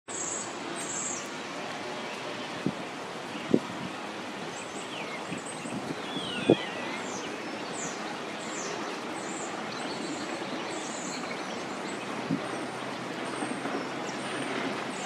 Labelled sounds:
Common Starling (Sturnus vulgaris)
- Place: Venezia, Città Metropolitana di Venezia, Veneto, Italy
- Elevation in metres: 0
- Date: 2022-10-11 10:30